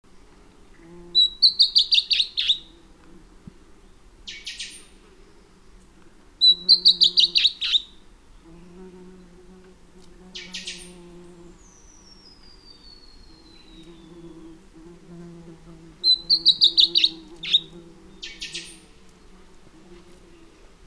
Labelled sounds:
Bertoni's Antbird (Drymophila rubricollis)
- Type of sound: song
- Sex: male
- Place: Parque Estadual Intervales. Barra Grande, Brazil
- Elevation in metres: 900
- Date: 2002-08-12 15:39
- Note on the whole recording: Bamboo in secondary humid forest